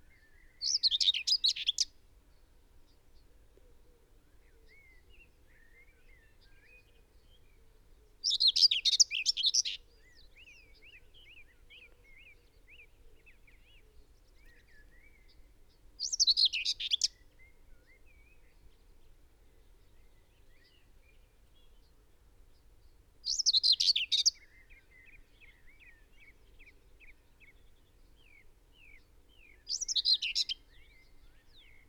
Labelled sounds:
Common Whitethroat (Curruca communis)
- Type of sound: song